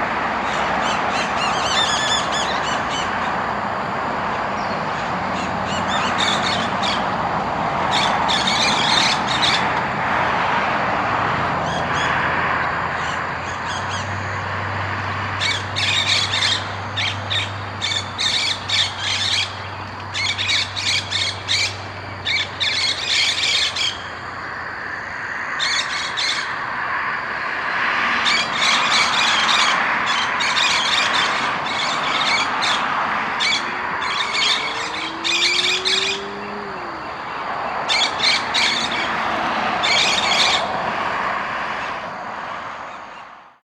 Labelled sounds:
Green Parakeet (Psittacara holochlorus)
- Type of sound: call